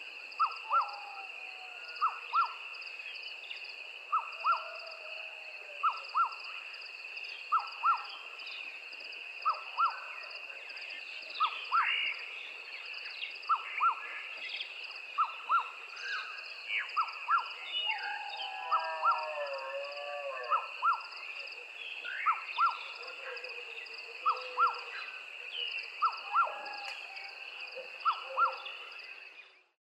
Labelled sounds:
Freckled Nightjar (Caprimulgus tristigma)
- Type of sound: song